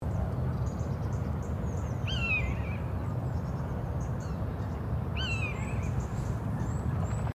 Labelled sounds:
Common Buzzard (Buteo buteo)
- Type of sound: call
- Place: Driel, Overbetuwe, Gelderland, Netherlands
- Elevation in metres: 10
- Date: 2019-10-24 10:30